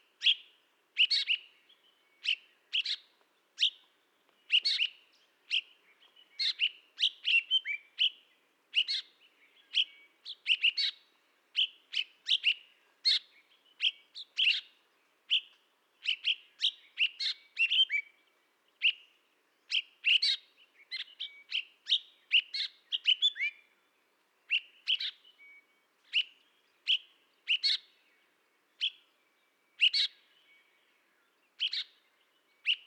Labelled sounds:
Chestnut Bulbul (Hemixos castanonotus)
- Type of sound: song